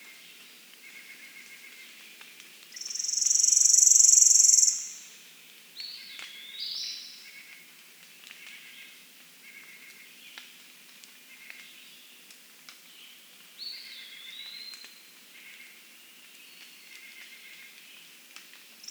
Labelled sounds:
Worm-eating Warbler (Helmitheros vermivorum)
- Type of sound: song